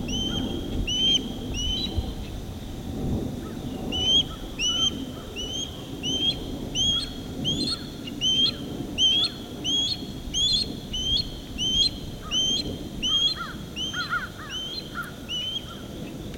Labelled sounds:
Western Osprey (Pandion haliaetus)
- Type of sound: call